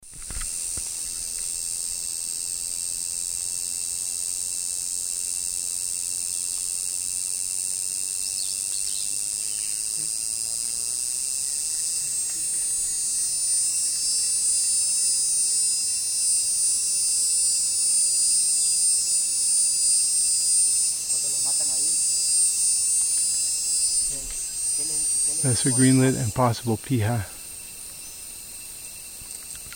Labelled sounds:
Lesser Greenlet (Hylophilus decurtatus)
- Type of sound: song
- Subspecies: decurtatus
- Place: Parque Nacional Patuca, Las Marías Abajo forest patch, Olancho, Honduras
- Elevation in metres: 320
- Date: 2014-04-19 08:00